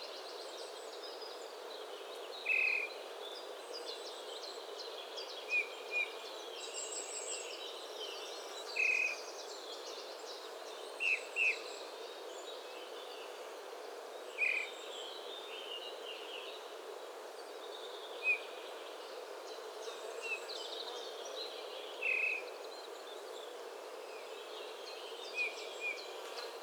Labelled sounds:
Eurasian Bullfinch (Pyrrhula pyrrhula)
- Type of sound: song